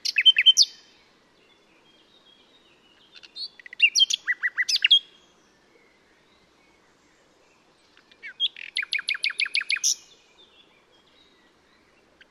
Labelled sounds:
Common Nightingale (Luscinia megarhynchos)
- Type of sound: song